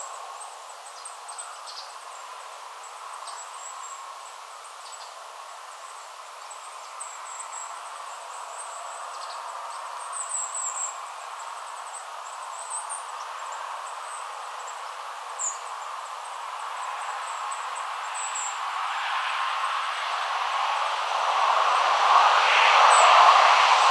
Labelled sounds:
Goldcrest (Regulus regulus)